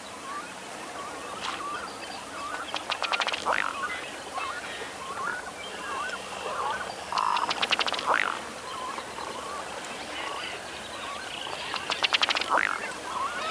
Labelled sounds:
Ruddy Duck (Oxyura jamaicensis)
- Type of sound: call